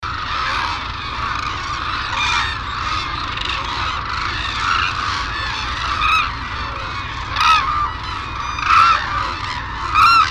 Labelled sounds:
Hooded Crane (Grus monacha)
- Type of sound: call, flight call
- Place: Japan Arasaki, Japan
- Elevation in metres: 0
- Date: 2008-02-19 08:00